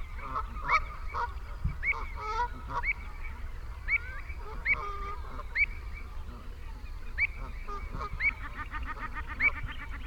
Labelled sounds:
Pied Avocet (Recurvirostra avosetta)
- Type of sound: call